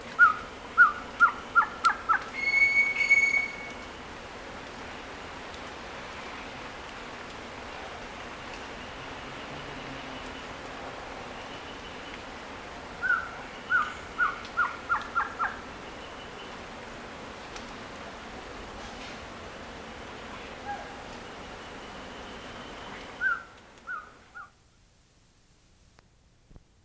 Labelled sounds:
Ringed Woodpecker (Celeus torquatus)
- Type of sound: song
- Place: Vichada, Cumaribo, PNN Tuparro, Caño Peinilla, Corg Santa Rita, Colombia
- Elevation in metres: 240
- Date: 2004-08-02